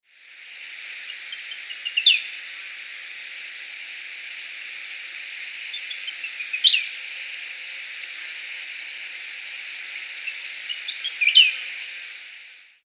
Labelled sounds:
Fire-eyed Diucon (Pyrope pyrope)
- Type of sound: song
- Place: PN Lago Puelo, Chubut, Argentina
- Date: 1998-03-25